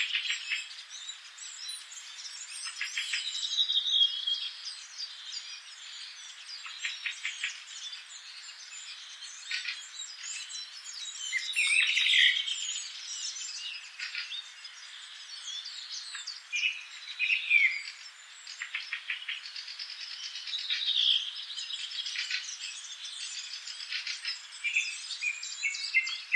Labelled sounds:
Song Thrush (Turdus philomelos)
- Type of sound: song